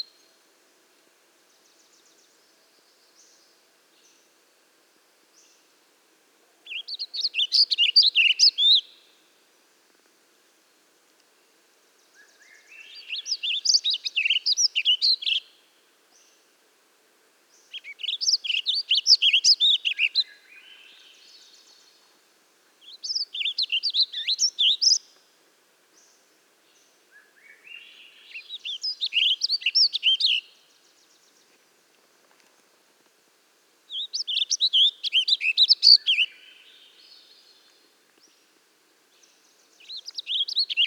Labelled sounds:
Warbling Vireo (Vireo gilvus)
- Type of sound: song